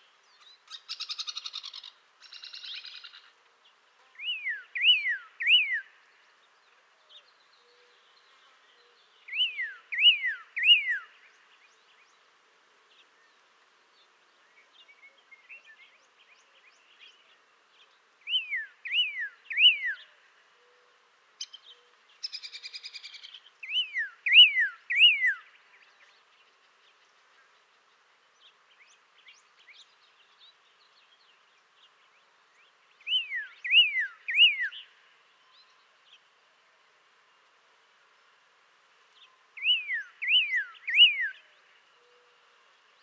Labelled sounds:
Pyrrhuloxia (Cardinalis sinuatus)
- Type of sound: song